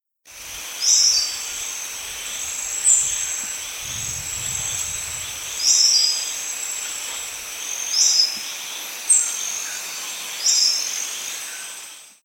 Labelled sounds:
Swallow-winged Puffbird (Chelidoptera tenebrosa)
- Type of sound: song
- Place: Roura, Montagne des Chevaux, French Guiana
- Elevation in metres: 110
- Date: 2020-03-16 18:30
- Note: Heard at dusk in terra firme forest understorey. ID by Dan Lane